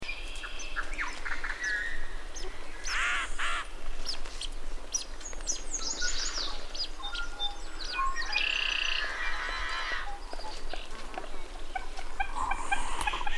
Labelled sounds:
Yellow-headed Blackbird (Xanthocephalus xanthocephalus)
- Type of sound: call, song
- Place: 3 km south of Fishing Lake, SK, Canada
- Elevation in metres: 3
- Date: 2013-06-07 10:33